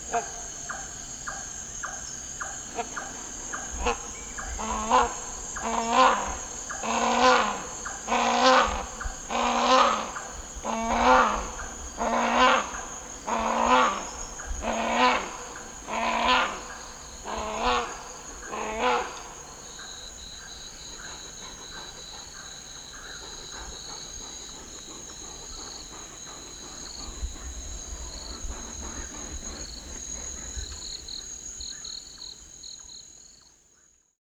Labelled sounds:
Great Hornbill (Buceros bicornis)
- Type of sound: song